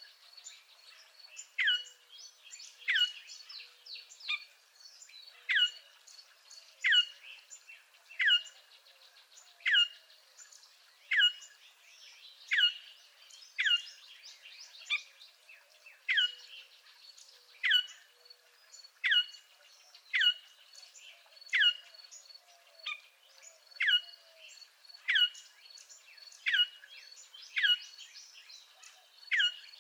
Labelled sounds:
Bullock's Oriole (Icterus bullockii)
- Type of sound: call